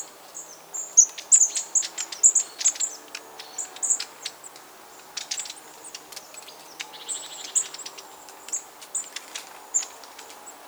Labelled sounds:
Long-tailed Tit (Aegithalos caudatus)
- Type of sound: call